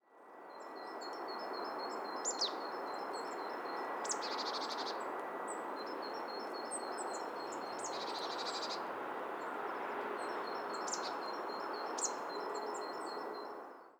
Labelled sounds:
Marsh Tit (Poecile palustris)
- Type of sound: call
- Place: Gemeinde Koblach (near Koblach), Feldkirch District, Vorarlberg, Austria
- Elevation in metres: 420
- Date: 2023-01-13 10:00